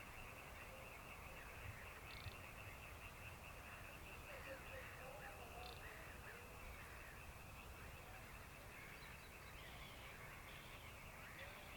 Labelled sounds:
Baillon's Crake (Zapornia pusilla)
- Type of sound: song